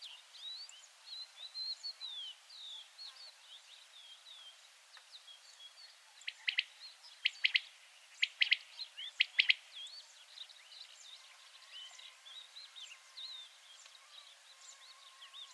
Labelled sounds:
Common Quail (Coturnix coturnix)
- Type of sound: song